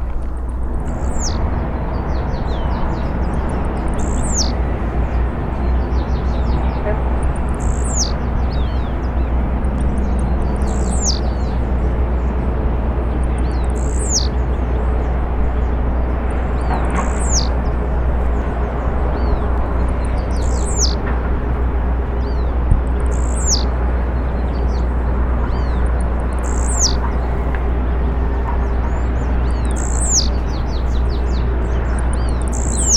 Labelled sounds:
Blue-black Grassquit (Volatinia jacarina)
- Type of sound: song